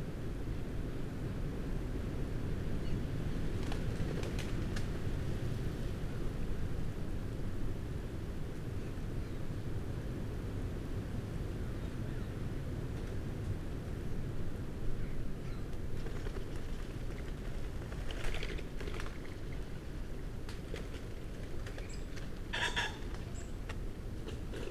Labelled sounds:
Common Pheasant (Phasianus colchicus)